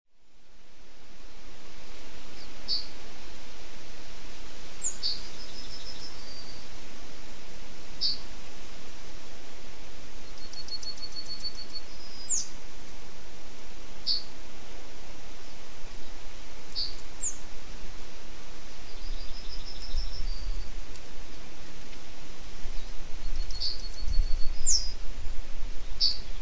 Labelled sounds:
Yellowhammer (Emberiza citrinella)
- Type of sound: call
- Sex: male
- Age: adult
- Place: Ostrówek, Podlaskie Voivodeship, Poland
- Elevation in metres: 170
- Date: 2020-07-12 09:00
- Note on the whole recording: habitat: Shrubs in rural area. Recorded with Wildlife Acoustics SM4